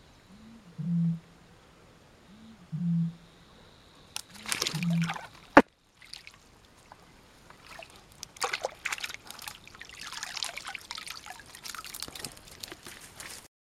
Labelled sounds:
Eurasian Bittern (Botaurus stellaris)
- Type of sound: song
- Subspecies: stellaris
- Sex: male
- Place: Toky, Pidvolochys'kyi district, Ternopil's'ka oblast, Ukraine
- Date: 2014-04-22